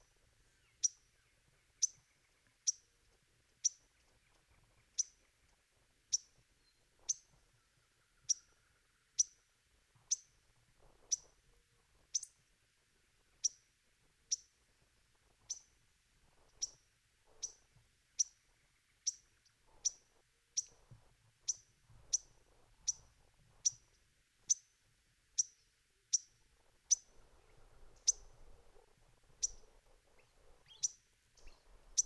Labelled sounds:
Rose-bellied Bunting (Passerina rositae)
- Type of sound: call